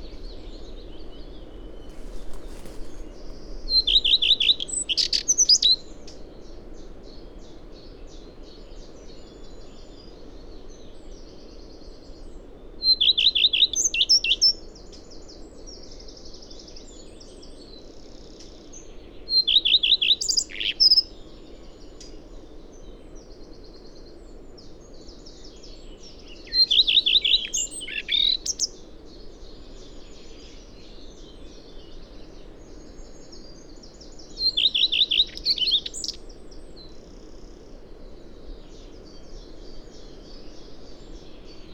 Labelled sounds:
Common Redstart (Phoenicurus phoenicurus)
- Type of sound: song